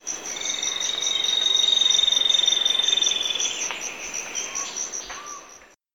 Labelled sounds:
White-chested Puffbird (Malacoptila fusca)
- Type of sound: song
- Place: BDFFP, Amazonas state, Brazil
- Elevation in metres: 110